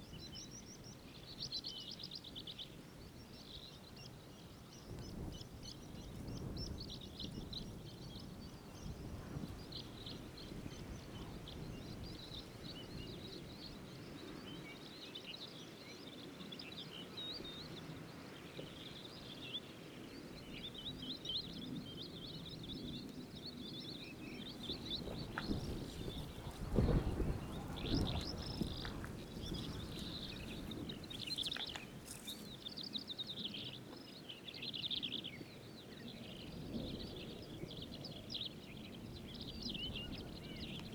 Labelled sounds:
Calandra Lark (Melanocorypha calandra)
- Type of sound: song